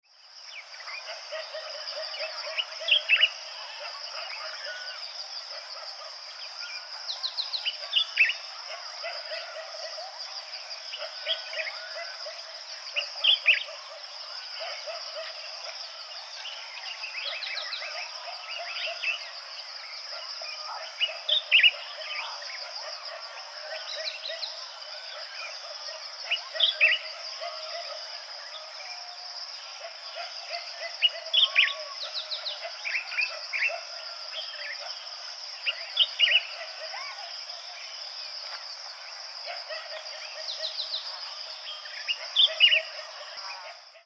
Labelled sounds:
Dark-capped Bulbul (Pycnonotus tricolor)
- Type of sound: call
- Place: Gwassi Hills (western foothills), Nyanza, Kenya
- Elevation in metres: 1150
- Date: 2015-10-31 09:20